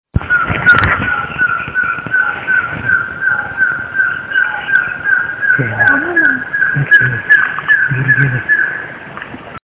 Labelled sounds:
Chestnut-bellied Partridge (Arborophila javanica)
- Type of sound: call
- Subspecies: lawuana
- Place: Cangar-Batu-East Java, Indonesia
- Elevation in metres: 1650
- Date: 2013-05-25 08:40
- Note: The bird was on the ground. the weather was cloud, and the bird responded to forged sounds. The vegetation was quite dense, and a lot of high canopies. no picture